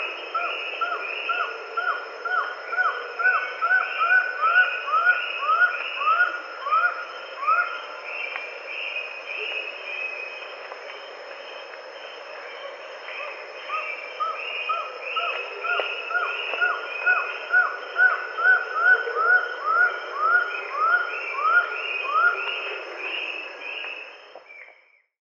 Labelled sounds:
Slaty-backed Forest Falcon (Micrastur mirandollei)
- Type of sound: song